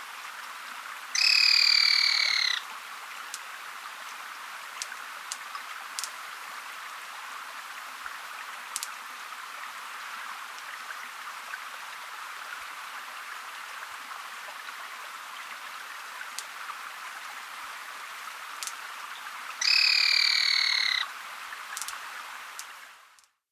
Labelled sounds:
Rufous-headed Pygmy Tyrant (Pseudotriccus ruficeps)
- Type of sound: song